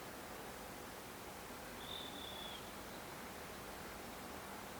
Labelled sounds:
Water Rail (Rallus aquaticus)
- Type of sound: nocturnal flight call
- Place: Purmerend, Purmerend, Noord-Holland, Netherlands
- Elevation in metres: 0
- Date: 2020-09-07 23:40